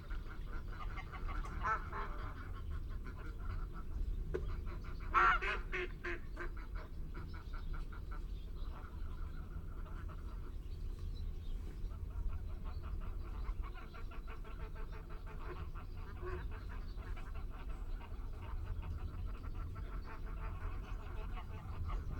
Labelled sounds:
Greylag Goose (Anser anser)